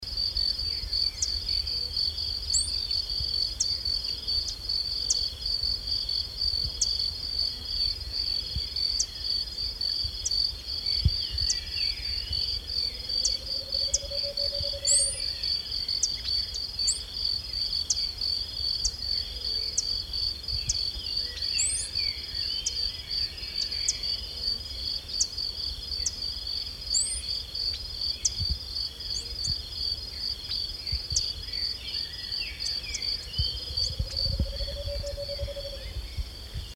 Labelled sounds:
Paradise Tanager (Tangara chilensis)
- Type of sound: song
- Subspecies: chilensis
- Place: Zamora-Chinchipe: E Chito Juntas, Ecuador
- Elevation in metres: 1190
- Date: 2004-02-14 07:35
- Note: Patch of semi-humid forest